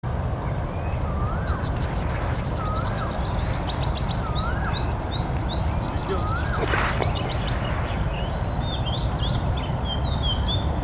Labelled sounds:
Purple Sunbird (Cinnyris asiaticus)
- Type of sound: song
- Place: Tambon Pran Buri, Amphoe Pran Buri, Chang Wat Prachuap Khiri Khan, Thailand
- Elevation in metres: 0
- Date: 2016-01-30 08:30